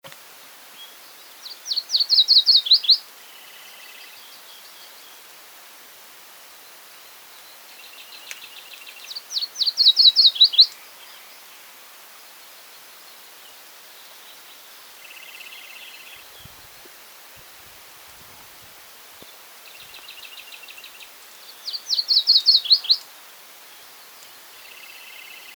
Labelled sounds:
Virginia's Warbler (Leiothlypis virginiae)
- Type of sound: song
- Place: Elko County, Nevada, United States
- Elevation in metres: 2200
- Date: 2018-07-08 07:30